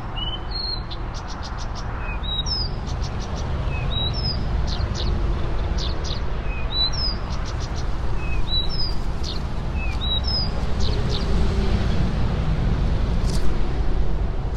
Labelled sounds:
Blyth's Reed Warbler (Acrocephalus dumetorum)
- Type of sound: song